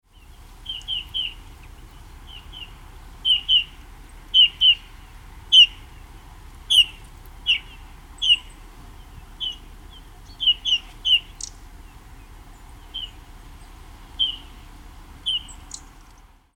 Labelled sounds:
Eurasian Bullfinch (Pyrrhula pyrrhula)
- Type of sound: call
- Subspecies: europaea
- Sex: male
- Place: Grenen, Skagen, Denmark
- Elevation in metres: 0
- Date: 2023-11-04 16:00
- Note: Contact calling in a small flock on migration